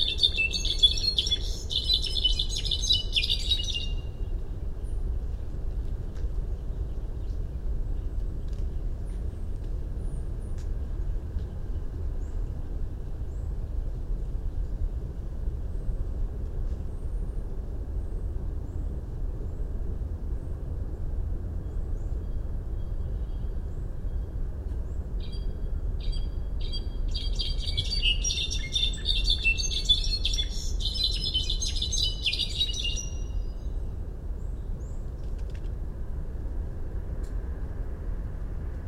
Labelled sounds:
Brown-backed Solitaire (Myadestes occidentalis)
- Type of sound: song